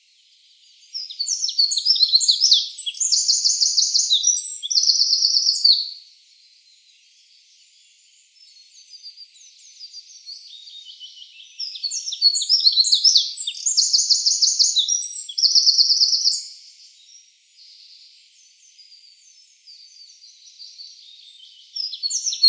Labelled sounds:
Eurasian Wren (Troglodytes troglodytes)
- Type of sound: song